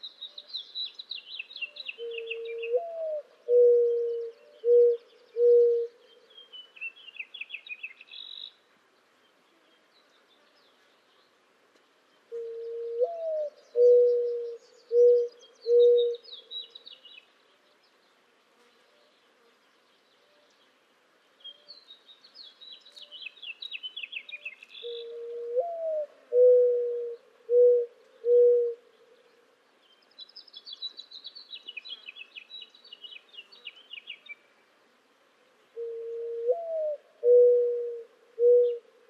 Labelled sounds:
Mourning Dove (Zenaida macroura)
- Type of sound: song